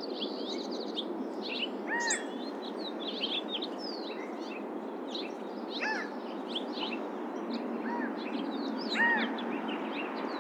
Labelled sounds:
California Quail (Callipepla californica)
- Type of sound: call